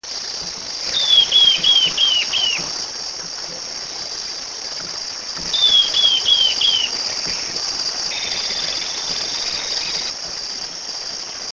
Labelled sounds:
Chestnut-crowned Becard (Pachyramphus castaneus)
- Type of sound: song
- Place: Fazenda Castanheiras (APA -Bororé - Colonia) São Paulo, SP, Brazil
- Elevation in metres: 760
- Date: 2009-02-17 09:10